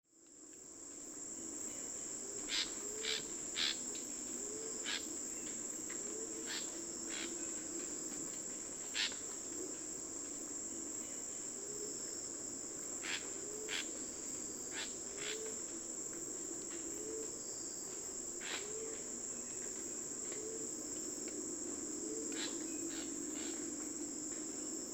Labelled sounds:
Moluccan Monarch (Symposiachrus bimaculatus)
- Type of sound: call
- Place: Lolobata National Park, Binagara Halmahera, Indonesia
- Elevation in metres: 190
- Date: 2015-01-05 10:01